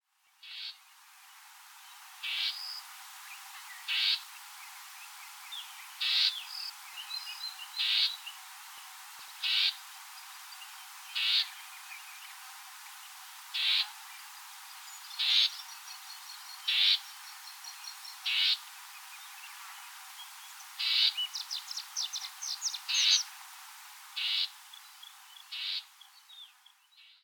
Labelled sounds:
Common Whitethroat (Curruca communis)
- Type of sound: alarm call
- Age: adult
- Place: City of Matlosana (near Klerksdorp), Southern DC, North West, South Africa
- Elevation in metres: 1400
- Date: 2021-01-21 16:30
- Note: Calling from very thick trees